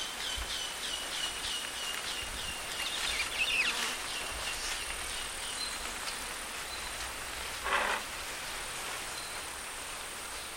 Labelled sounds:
Moluccan Cuckooshrike (Coracina atriceps)
- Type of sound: call